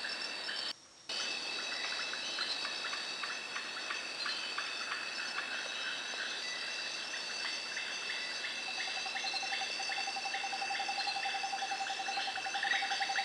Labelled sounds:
Black-capped Screech Owl (Megascops atricapilla)
- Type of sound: song